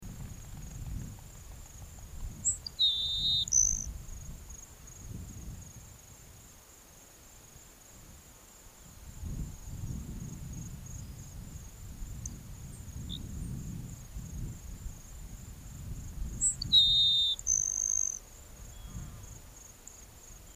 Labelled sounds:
Grassland Sparrow (Ammodramus humeralis)
- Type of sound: Song
- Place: Mucugê, Bahia., Brazil
- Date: 2009-09-20 14:40